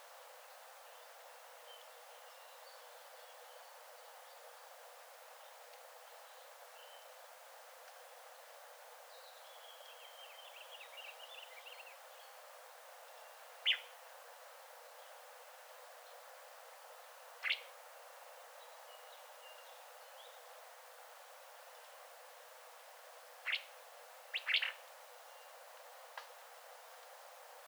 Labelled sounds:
Olivaceous Elaenia (Elaenia mesoleuca)